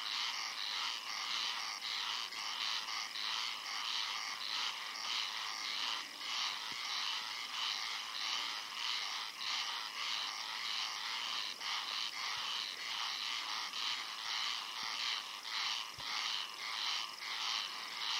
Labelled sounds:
Corn Crake (Crex crex)
- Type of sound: song